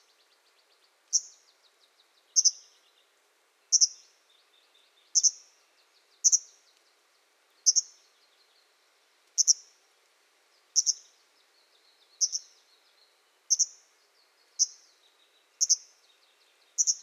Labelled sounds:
Arctic Warbler (Phylloscopus borealis)
- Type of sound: call